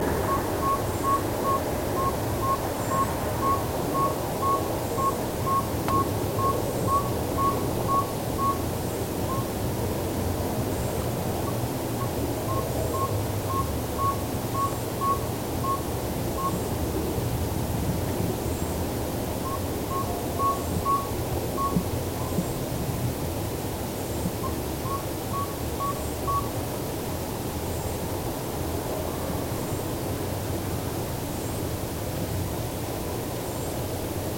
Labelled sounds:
Northern Saw-whet Owl (Aegolius acadicus)
- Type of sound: begging call, call
- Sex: female, male
- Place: Cougar Crest Trail, San Bernardino National Forest, San Bernardino County, California, United States
- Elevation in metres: 2100
- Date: 2015-03-29 19:22
- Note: Rapid male toots and soft tsst calls by a female. Recorded at dusk. These are probably pre-copulatory vocalizations. It might be necessary to use headphones or earbuds to hear the "tsst" calls. Same female as in XC233582 and XC233584. The birds were in an area dominated by pinyon pine and western juniper with some mountain mahogany and Jeffrey Pine. The birds were calling from the same general direction at a distance of roughly 30 meters (direction estimated by sweeping a Telinga 22 inch dish side to side to locate the sounds). Broad south-facing slope roughly 1 km from a major highway and residential homes. Equipment: Olympus LS-10, Telinga 22 inch dish, and a Sennheiser ME62 microphone. Modifications to the file: cropped and amplified by 10 dB